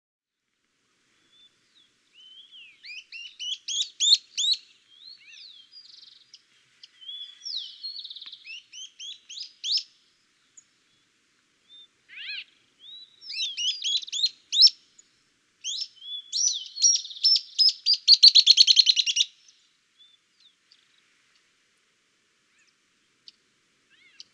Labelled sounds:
Rock Earthcreeper (Ochetorhynchus andaecola)
- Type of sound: song
- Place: Cuesta de Obispo road, Salta, Argentina
- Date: 2013-10-15 07:00